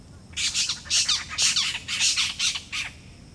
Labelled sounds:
Spotted Owlet (Athene brama)
- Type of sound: call
- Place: IIT Madras, Chennai, Tamil Nadu, India
- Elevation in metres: 10
- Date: 2018-06-29 02:00